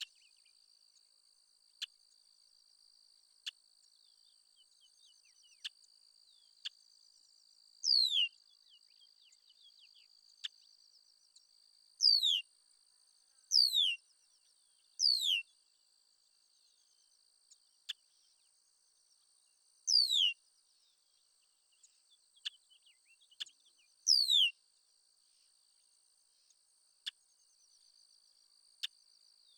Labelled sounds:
Red-winged Blackbird (Agelaius phoeniceus)
- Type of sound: call